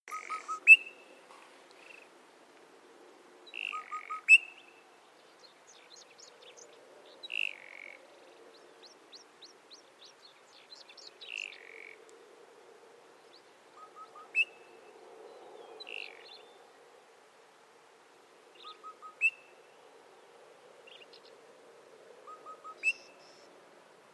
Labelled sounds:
Bokmakierie (Telophorus zeylonus)
- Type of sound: call
- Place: Grahamstown, Western District, Eastern Cape, South Africa
- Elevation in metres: 500
- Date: 2019-04-28 10:00
- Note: Bokmakierie calling from the top of a small bush in a valley beside the road in autumn